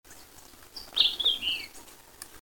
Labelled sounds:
White-eyed Vireo (Vireo griseus)
- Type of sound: song
- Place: Santiago, Santiago, Nuevo Leon, Mexico
- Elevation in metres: 700
- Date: 2023-08-04 05:17